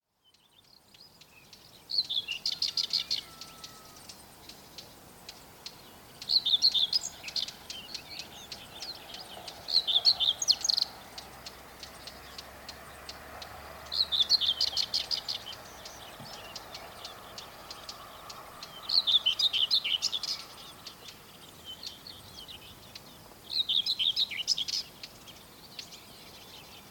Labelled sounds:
Common Whitethroat (Curruca communis)
- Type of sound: song
- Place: Sant'Egidio alla Vibrata, TE, Italy
- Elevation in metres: 240
- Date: 2022-05-29 07:30